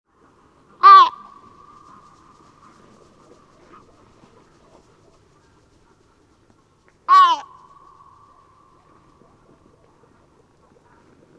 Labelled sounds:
Eurasian Bittern (Botaurus stellaris)
- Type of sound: flight call, song
- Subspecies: stellaris
- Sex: female, male
- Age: adult
- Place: Gmina Stary Brus (near Kołacze), Powiat włodawski, Lubelskie, Poland
- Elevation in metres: 160
- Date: 2021-04-04 20:00